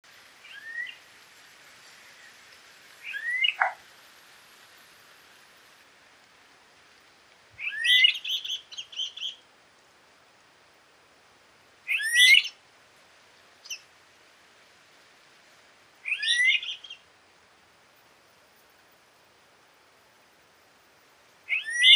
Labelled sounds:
Smooth-billed Ani (Crotophaga ani)
- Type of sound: song
- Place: Reserva do Setor Sítio de Recreio Caraíbas-Goiânia, Goiás, Brazil
- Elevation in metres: 750
- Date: 2017-08-23 08:02